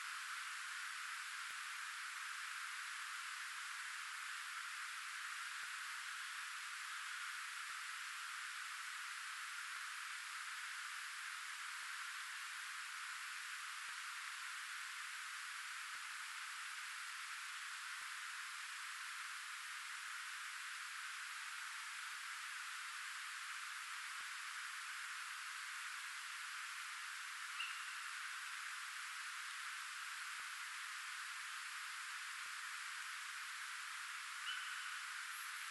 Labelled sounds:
Tawny Owl (Strix aluco)
- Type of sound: call